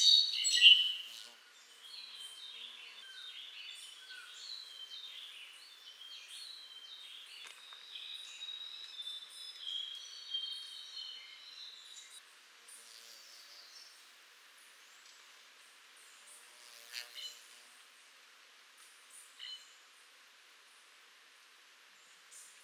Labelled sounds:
Brown-backed Solitaire (Myadestes occidentalis)
- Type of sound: song